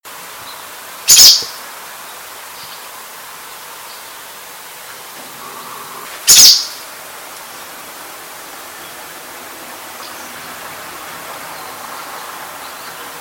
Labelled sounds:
Barn Swallow (Hirundo rustica)
- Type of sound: adults feeding babies
- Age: adult
- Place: Nordfriesland (near Friedrichstadt), Schleswig-Holstein, Germany
- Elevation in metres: 0
- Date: 2018-07-31 11:00
- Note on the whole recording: Recorded with my ZOOM H5 Handy recorder. Audacity high pass filter applied Adults feeding three babies in a nest in the city We can hear the babies, the weak sound and the strong sound is the parents flying by